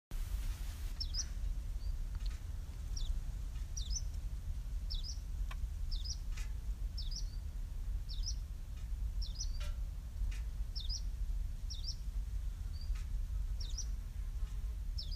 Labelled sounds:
Hume's Leaf Warbler (Phylloscopus humei)
- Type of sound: call
- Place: Sabah al-ahmad nature reserve, Kuwait
- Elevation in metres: 60
- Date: 2016-12-05 09:00